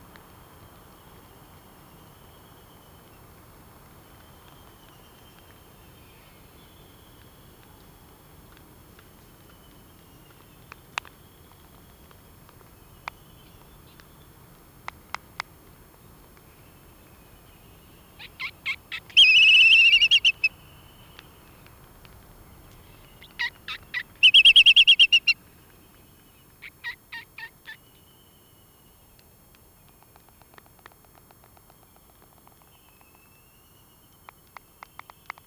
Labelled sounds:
Laysan Albatross (Phoebastria immutabilis)
- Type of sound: call